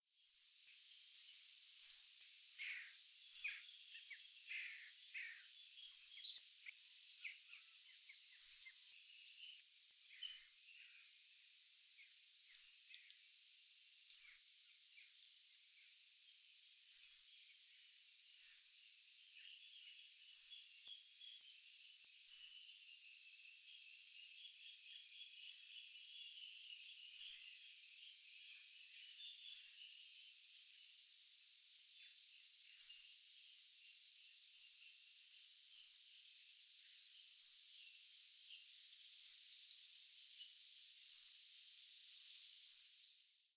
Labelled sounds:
Yellow-browed Warbler (Phylloscopus inornatus)
- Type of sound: call
- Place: De Cocksdorp, Texel, North Holland, Netherlands
- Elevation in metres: 0
- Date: 2014-10-02 18:00
- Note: second bird audible on background